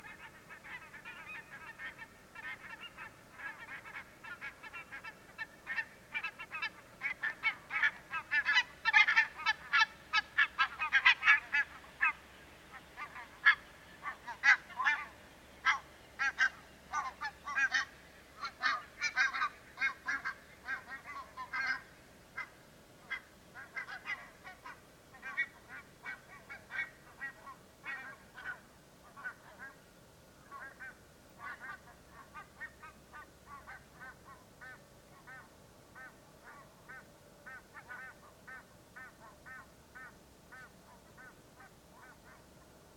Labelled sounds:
Barnacle Goose (Branta leucopsis)
- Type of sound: nocturnal flight call
- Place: Gorredijk, Opsterland, Friesland, Netherlands
- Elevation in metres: 0
- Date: 2022-04-13 04:00